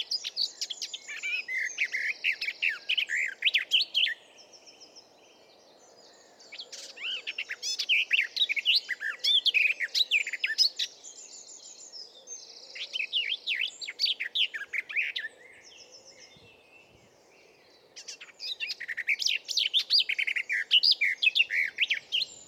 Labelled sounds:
Garden Warbler (Sylvia borin)
- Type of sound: song